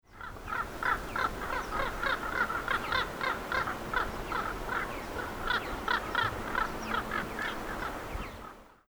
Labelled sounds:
Northern Raven (Corvus corax)
- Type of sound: alarm call
- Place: Round Valley Regional Park, Contra Costa County, California, United States
- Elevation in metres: 120
- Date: 2021-05-21 10:30
- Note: Over oak savanna and hillside grassland habitat. Heard these calls, start searching the sky for a raptor, and two ravens flew high to mob a Golden Eagle